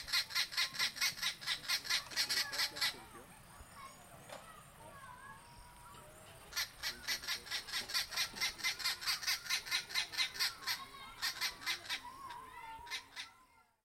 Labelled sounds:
Arrow-marked Babbler (Turdoides jardineii)
- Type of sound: call